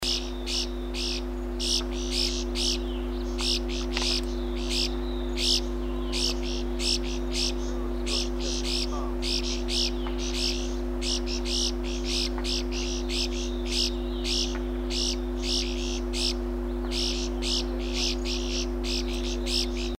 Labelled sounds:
Bhutan Laughingthrush (Trochalopteron imbricatum)
- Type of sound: begging call, call
- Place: Trongsa, Trongsa, Bhutan
- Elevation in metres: 2200
- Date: 2012-11-10 16:30